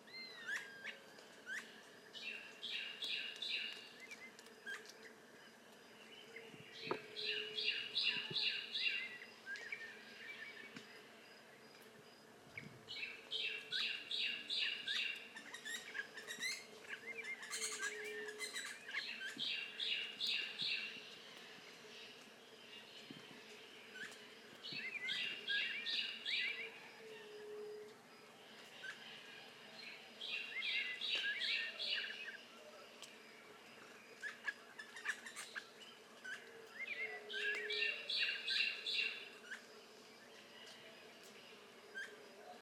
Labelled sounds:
Nutting's Flycatcher (Myiarchus nuttingi)
- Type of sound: call